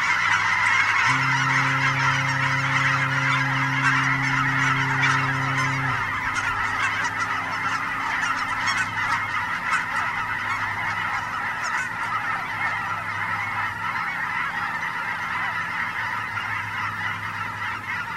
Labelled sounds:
Cackling Goose (Branta hutchinsii)